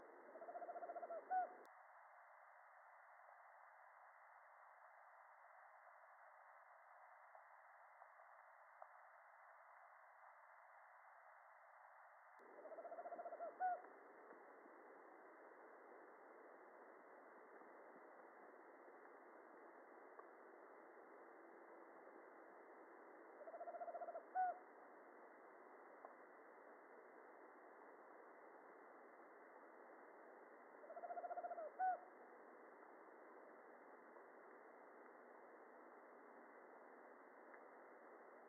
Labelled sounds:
Tropical Screech Owl (Megascops choliba)
- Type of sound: song
- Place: Paraíso, Cantón de Paraíso, Cartago, Costa Rica
- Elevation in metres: 1200
- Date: 2015-09-24 04:29